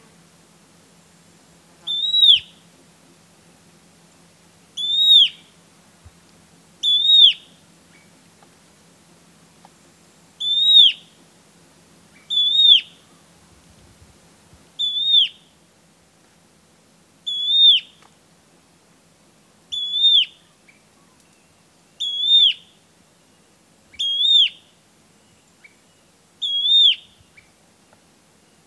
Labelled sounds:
Stripe-backed Antbird (Myrmorchilus strigilatus)
- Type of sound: call
- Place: Filadelfia, Filadelfia, Boquerón, Paraguay
- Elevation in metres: 140
- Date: 2014-09-19 17:00